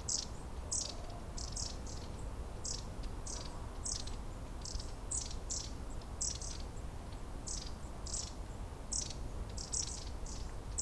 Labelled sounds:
Long-tailed Tit (Aegithalos caudatus)
- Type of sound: call